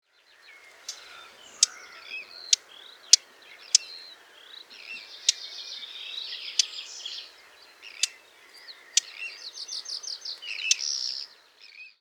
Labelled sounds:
Lesser Whitethroat (Curruca curruca)
- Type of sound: call
- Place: North of Öland, Borgholm Municipality, Kalmar län, Sweden
- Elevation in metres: 0
- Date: 2022-05-24 08:00